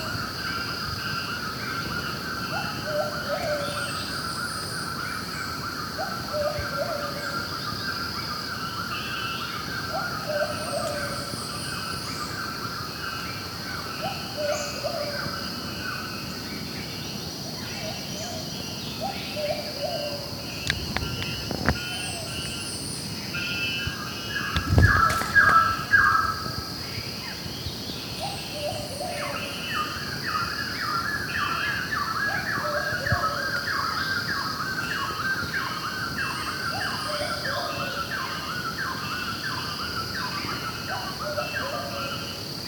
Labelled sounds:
Rufous-breasted Wood Quail (Odontophorus speciosus)
- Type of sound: song